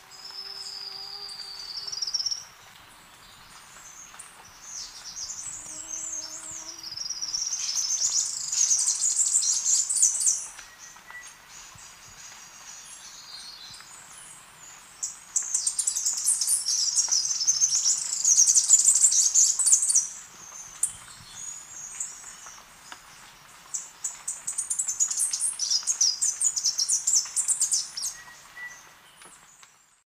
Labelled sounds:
Three-striped Warbler (Basileuterus tristriatus)
- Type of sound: call